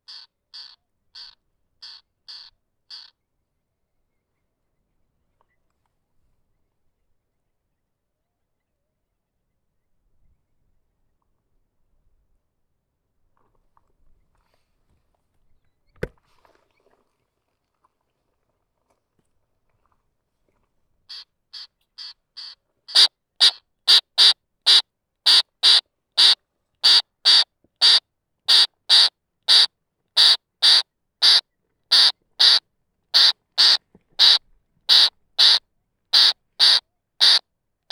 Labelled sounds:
Wilson's Storm Petrel (Oceanites oceanicus)
- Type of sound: song